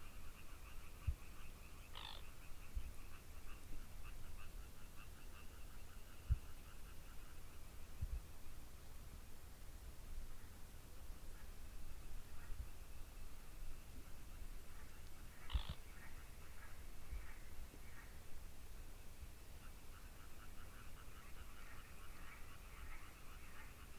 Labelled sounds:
Baillon's Crake (Zapornia pusilla)
- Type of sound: call